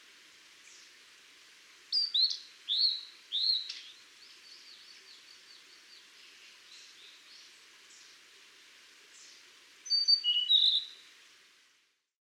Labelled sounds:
Blue-and-white Flycatcher (Cyanoptila cyanomelana)
- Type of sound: song